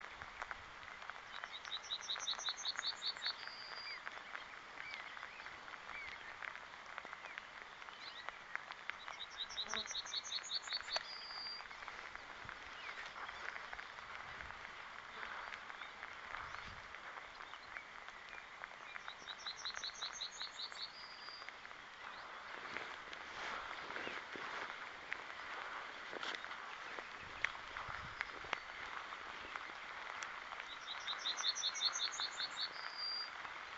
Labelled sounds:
Yellowhammer (Emberiza citrinella)
- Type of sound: song
- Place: Russian Federation Poretskiy rayon, Chuvashia, Russian Federation
- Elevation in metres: 140
- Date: 2013-06-08 15:00